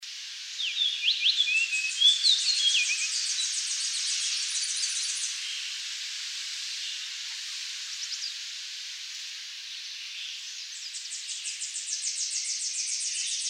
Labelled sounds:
Red Fox Sparrow (Passerella iliaca)
- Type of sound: song
- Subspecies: zaboria
- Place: Tupper Road 201, Peace River, British Columbia, Canada
- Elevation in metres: 900
- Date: 2014-06-14 08:13
- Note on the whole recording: Individual No 1, 1st recording of it; nasty wind in the aspens, somewhat filtered (true of most recordings this morning)